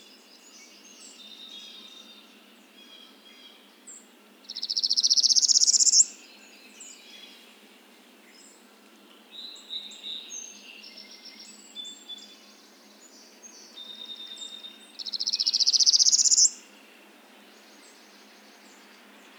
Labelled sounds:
Northern Parula (Setophaga americana)
- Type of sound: song